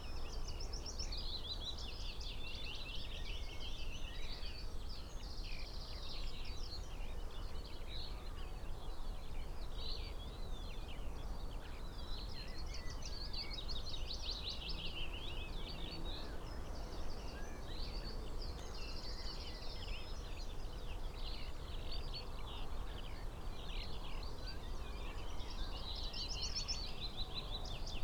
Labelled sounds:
Eurasian Blackcap (Sylvia atricapilla)
- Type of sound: song